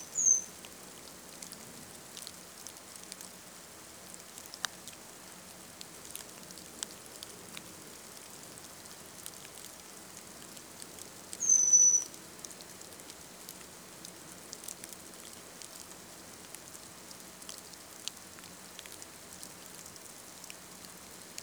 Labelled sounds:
Blue Whistling Thrush (Myophonus caeruleus)
- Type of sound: call